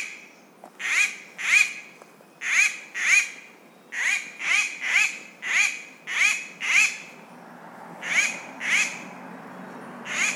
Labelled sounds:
Azure-hooded Jay (Cyanolyca cucullata)
- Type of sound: call